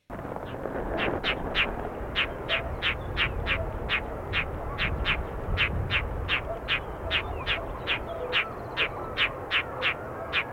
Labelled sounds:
Apolinar's Wren (Cistothorus apolinari)
- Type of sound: call
- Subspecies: apolinari
- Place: Humedal de Tibanica, Bosa, Bogotá D.C., Colombia
- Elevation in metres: 2546
- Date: 2000-06-01